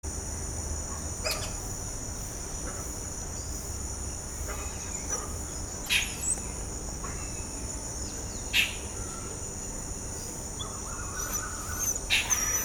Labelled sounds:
Jungle Babbler (Argya striata)
- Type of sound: alarm call
- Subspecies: malabarica
- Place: Bardez (near Calangute), North Goa, Goa, India
- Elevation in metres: 10
- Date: 2014-11-13 08:30